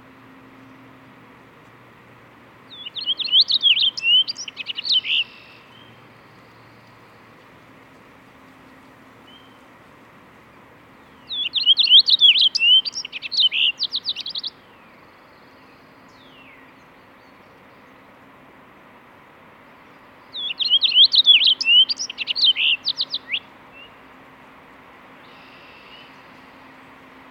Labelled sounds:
Purple Finch (Haemorhous purpureus)
- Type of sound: song